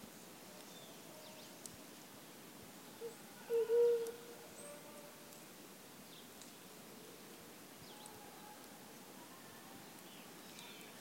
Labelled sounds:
White-tipped Dove (Leptotila verreauxi)
- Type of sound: song